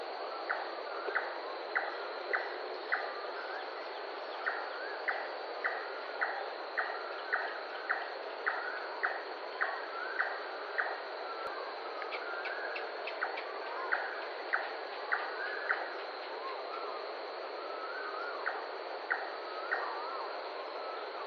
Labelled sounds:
Large-tailed Nightjar (Caprimulgus macrurus)
- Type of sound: song
- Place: Muang Pattaya, Amphoe Bang Lamung, Chang Wat Chon Buri, Thailand
- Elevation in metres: 20
- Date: 2017-01-16 06:00